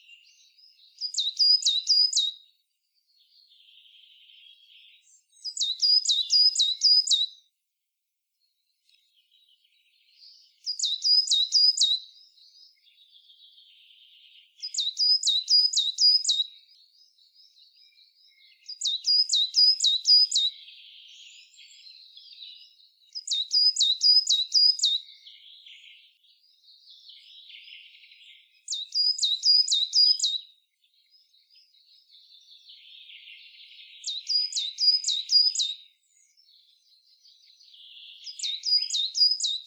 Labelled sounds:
Coal Tit (Periparus ater)
- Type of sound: song